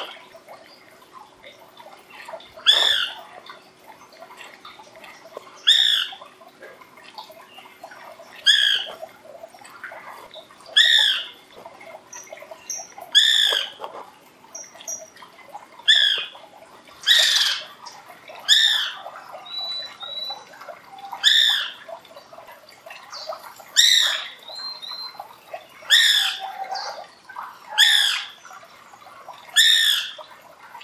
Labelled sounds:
White Woodpecker (Melanerpes candidus)
- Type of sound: alarm call